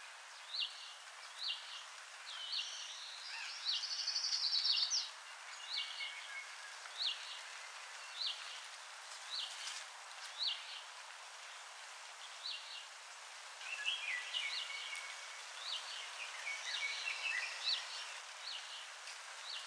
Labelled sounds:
Colima Warbler (Leiothlypis crissalis)
- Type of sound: song